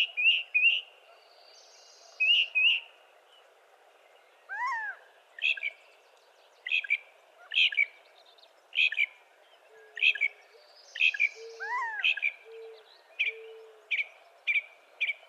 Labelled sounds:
Northern Mockingbird (Mimus polyglottos)
- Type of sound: song